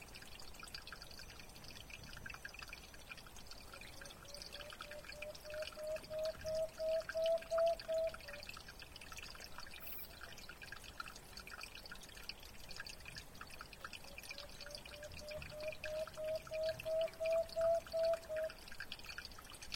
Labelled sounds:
Plain-backed Antpitta (Grallaria haplonota)
- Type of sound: song